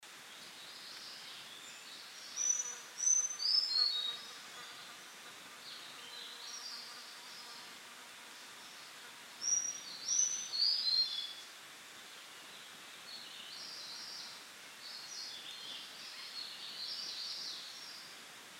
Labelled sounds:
Sulawesi Fantail (Rhipidura teysmanni)
- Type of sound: call, song
- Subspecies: toradja
- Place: Wolo, Kolaka Regency, South East Sulawesi, Indonesia
- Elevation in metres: 1890
- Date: 2018-09-19 07:00